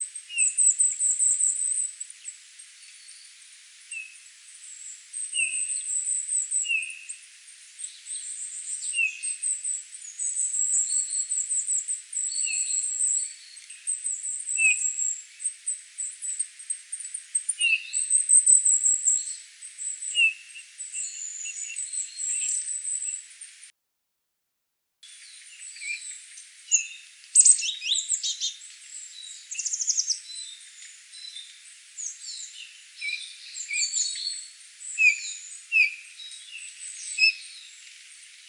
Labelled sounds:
Eurasian Bullfinch (Pyrrhula pyrrhula)
- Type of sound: call, song
- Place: Siebentischwald, Augsburg, Bavarian Swabia, Bavaria, Germany
- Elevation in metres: 500
- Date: 2014-10-25 09:00